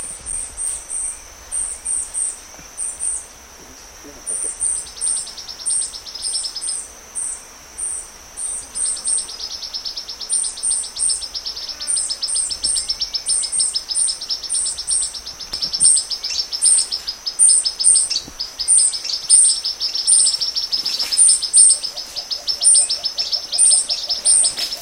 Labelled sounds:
Buzzing Flowerpecker (Dicaeum hypoleucum)
- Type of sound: call
- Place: Mount Kitanglad, Mindanao, Philippines
- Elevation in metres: 2500
- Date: 2015-01-20 10:30